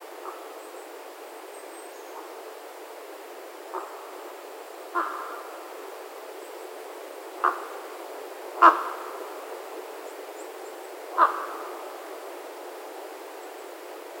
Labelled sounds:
Northern Raven (Corvus corax)
- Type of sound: flight call
- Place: Siebentischwald, Augsburg, Bavarian Swabia, Bavaria, Germany
- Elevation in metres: 500
- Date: 2015-02-17 12:00